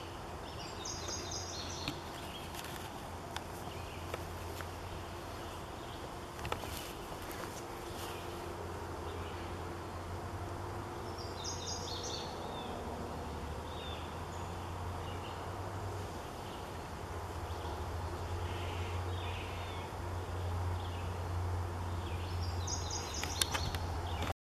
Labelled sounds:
Indigo Bunting (Passerina cyanea)
- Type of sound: song
- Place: Kopegaron Woods Conservation Area, Canada
- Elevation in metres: 190
- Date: 2018-07-27 07:45
- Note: At forest edge. Shorter song than usual